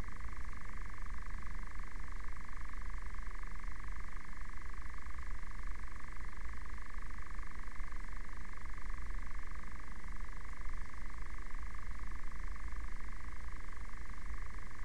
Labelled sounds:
European Nightjar (Caprimulgus europaeus)
- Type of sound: song